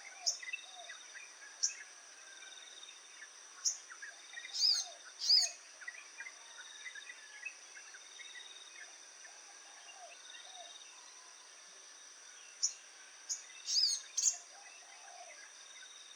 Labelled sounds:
Olive-backed Sunbird (Cinnyris jugularis)
- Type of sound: song